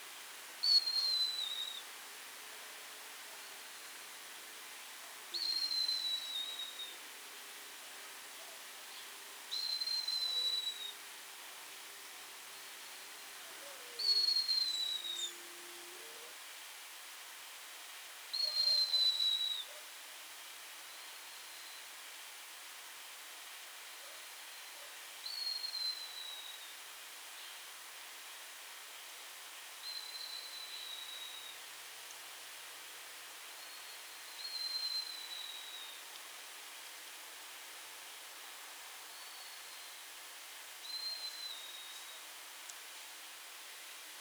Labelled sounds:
Patagonian Tyrant (Colorhamphus parvirostris)
- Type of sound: call